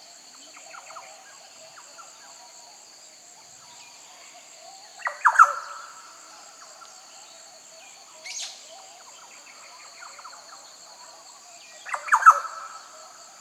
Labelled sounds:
Green Oriole (Oriolus flavocinctus)
- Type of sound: song